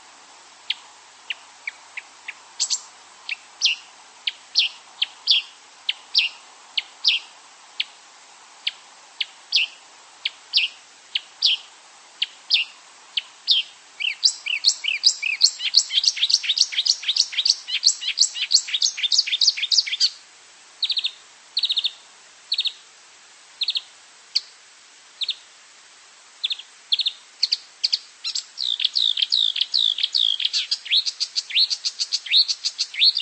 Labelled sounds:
Marsh Warbler (Acrocephalus palustris)
- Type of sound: song